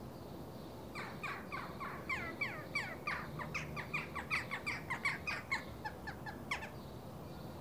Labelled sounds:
Western Jackdaw (Coloeus monedula)
- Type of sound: call
- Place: Arnhem, Arnhem, Gelderland, Netherlands
- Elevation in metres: 10
- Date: 2016-06-20 06:27